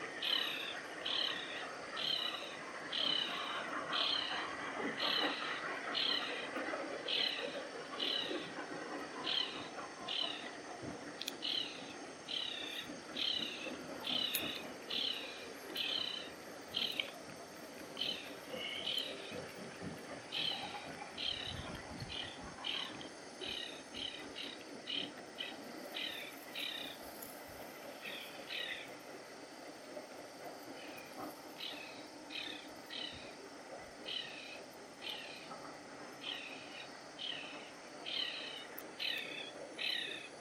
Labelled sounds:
Black-capped Donacobius (Donacobius atricapilla)
- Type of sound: alarm call
- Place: Caturaí-Goiás Rio dos peixes, Brazil
- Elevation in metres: 700
- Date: 2023-05-25 9:49